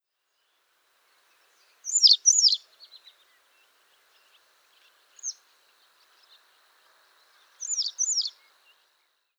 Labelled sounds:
Citrine Wagtail (Motacilla citreola)
- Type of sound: flight call, song
- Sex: male
- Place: Aardlapalu, Kastre Rural Municipality, Tartu maakond, Estonia
- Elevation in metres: 30
- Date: 2021-05-06 08:30